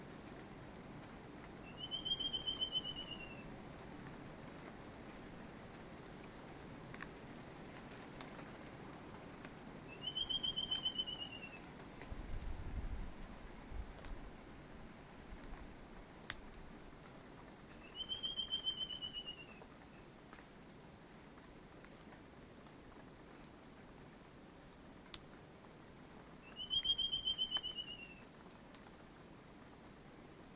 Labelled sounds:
Slaty-crowned Antpitta (Grallaricula nana)
- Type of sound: song
- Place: Reserva Tapichalaca, Zamora-Chinchipe, Ecuador
- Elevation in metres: 2485
- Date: 2011-05-25 08:12